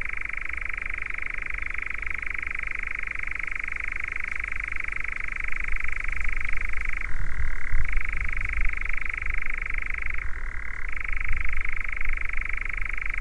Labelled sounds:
European Nightjar (Caprimulgus europaeus)
- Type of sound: song